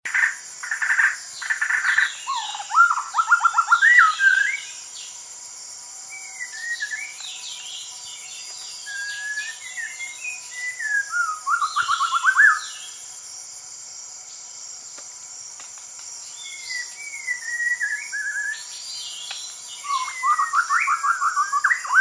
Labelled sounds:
White-crowned Shama (Copsychus stricklandii)
- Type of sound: song
- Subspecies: stricklandii
- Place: Danum Valley Field Centre, Danum Valley, Sabah, Borneo, Malaysia
- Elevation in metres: 160
- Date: 2008-06-25